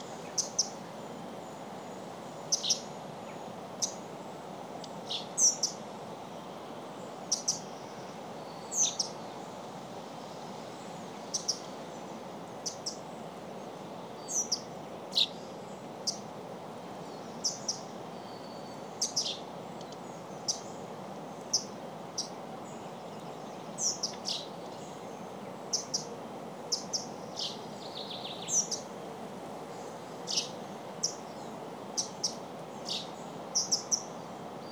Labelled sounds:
Spotted Flycatcher (Muscicapa striata)
- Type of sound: call
- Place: Baggböle, Umeå, Västerbottens län, Sweden
- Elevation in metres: 10
- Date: 2017-07-09 07:00